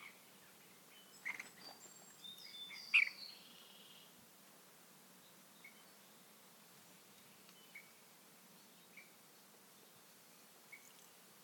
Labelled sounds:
Ash-throated Flycatcher (Myiarchus cinerascens)
- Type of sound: call